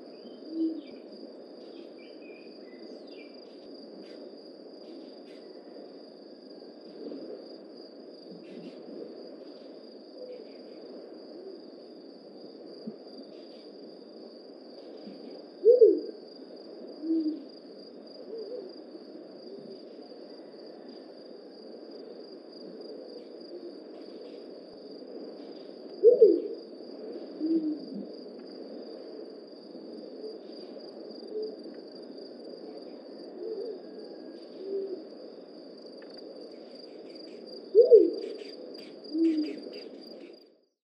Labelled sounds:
Greyish Eagle-Owl (Bubo cinerascens)
- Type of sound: song